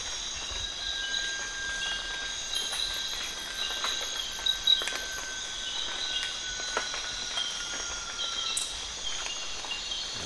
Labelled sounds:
White-winged Potoo (Nyctibius leucopterus)
- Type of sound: song
- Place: Estacion Biologica Quebrada Blanco, Peru
- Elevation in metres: 130
- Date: 2014-10-15 05:10
- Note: This bird vocalized spontaneously on the morning of October 14 2014 at about 05:10, with the waning half-moon high in the sky. It approached whistled imitations but ceased vocalizing at about 05:16. The following morning, I returned to the site at about 05:00. The sky was overcast and the forest canopy was damp and dripping. The bird did not vocalize spontaneously, but approached playback and whistled imitations and was seen. The bird flew back and forth between several perches, at least on of which was at the end of an exposed, broken-off branch. In the process, the bird sang twice, at ~ 05:10 and 05:15. This is the first of those songs. This is the first Peruvian record south of the Amazon. Habitat at this site was tall forest on a nutrient-poor terrace, with an understory of Irapay palm (Lepidocaryum tenue). The avifauna at the site has clear nutrient-poor affinities, with Crypturellus strigulosus, Notharchus ordii, Hemitriccus minimus, and Conopias parvus all present. However, the forest here is not at all stunted. Approximately 200 meters distant on the same terrace (and very near where the bird was heard initially on October 14), there is a tree ~135 cm diameter at breast height. The ground is mostly clay, and well-drained